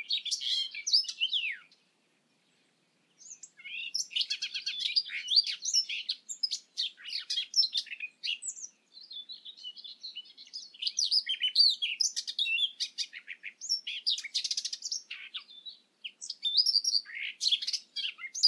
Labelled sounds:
Common Whitethroat (Curruca communis)
- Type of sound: song